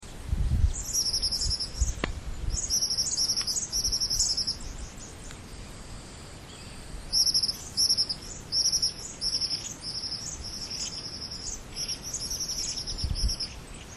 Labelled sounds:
Tropical Kingbird (Tyrannus melancholicus)
- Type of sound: song
- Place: Banhado do Maçarico, Rio Grande, Rio Grande do Sul, Brazil
- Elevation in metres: 11
- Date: 2011-10-23 15:00
- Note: After playback; in tiny forest patch in dune next to wetland